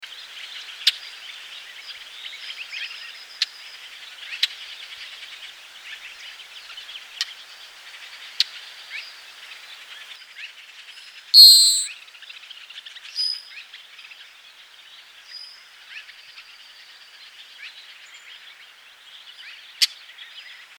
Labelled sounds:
Brewer's Blackbird (Euphagus cyanocephalus)
- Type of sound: call
- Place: San Luis Reservoir SRA--Basalt Campground, Merced County, California, United States
- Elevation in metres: 190
- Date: 2015-05-18 06:33